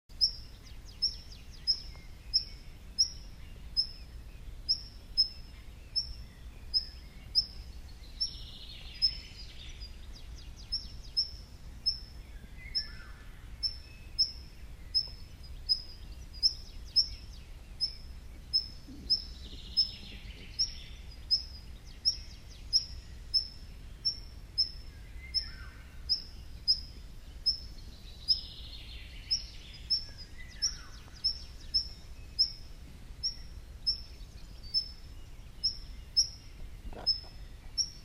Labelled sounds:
Tree Pipit (Anthus trivialis)
- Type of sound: alarm call
- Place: Dahme-Spreewald (near Heidesee), Brandenburg, Germany
- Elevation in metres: 60
- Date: 2016-06-14 05:05